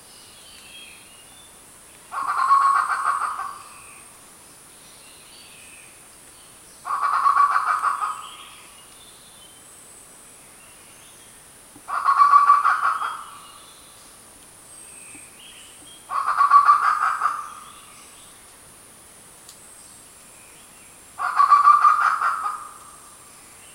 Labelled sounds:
Grey Peacock-Pheasant (Polyplectron bicalcaratum)
- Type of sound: call